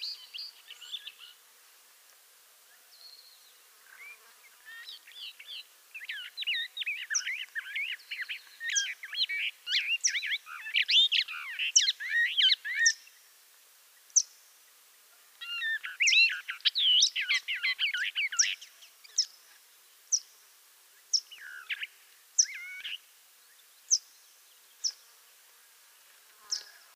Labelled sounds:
Verdin (Auriparus flaviceps)